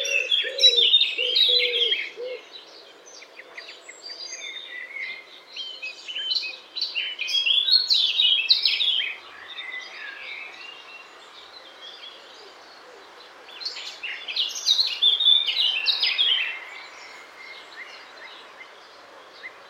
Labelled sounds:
Eurasian Blackcap (Sylvia atricapilla)
- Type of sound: song